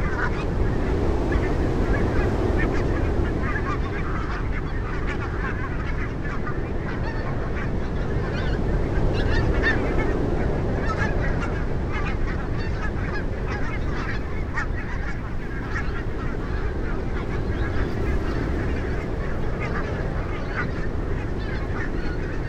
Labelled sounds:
Barnacle Goose (Branta leucopsis)